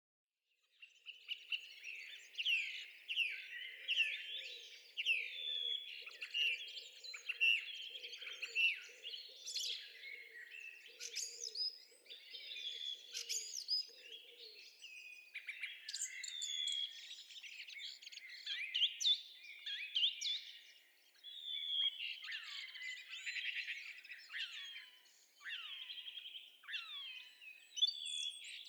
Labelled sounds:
Song Thrush (Turdus philomelos)
- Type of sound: song
- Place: Helgøya, Ringsaker, Hedmark, Norway
- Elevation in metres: 280
- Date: 2016-04-20 07:10
- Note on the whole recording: A grate mimicker